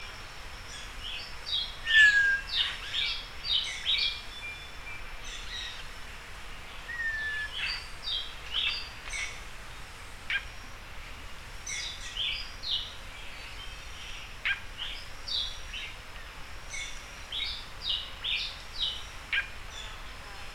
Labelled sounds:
Blue-crowned Chlorophonia (Chlorophonia occipitalis)
- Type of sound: call
- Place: Valle Nacional road, Oaxaca, Mexico
- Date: 2003-04-16 10:30
- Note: ID certainty 100%. (Archiv. tape 168 side B track 7 seq. A)